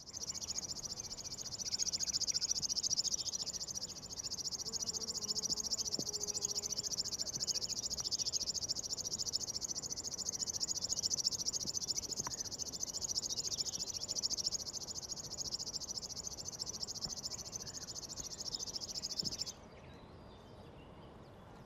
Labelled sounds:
River Warbler (Locustella fluviatilis)
- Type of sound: song
- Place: Ustya, Mykolaivs'kyi district, L'vivs'ka oblast, Ukraine
- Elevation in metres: 260
- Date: 2021-06-06 11:30